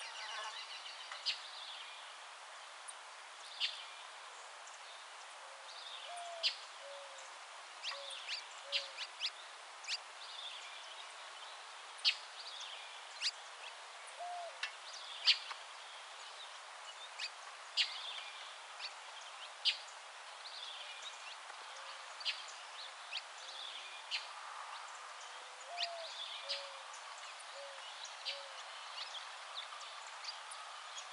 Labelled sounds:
Tawny-shouldered Blackbird (Agelaius humeralis)
- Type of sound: call